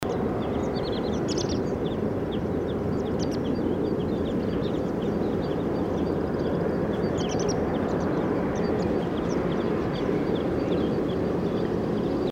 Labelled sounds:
Pechora Pipit (Anthus gustavi)
- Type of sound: call
- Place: Yangkou, Rudong, China
- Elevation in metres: 0
- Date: 2015-05-08 10:00
- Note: Two birds giving flight call. In this sample there is variation from one typical chip call to repetition of call three or four times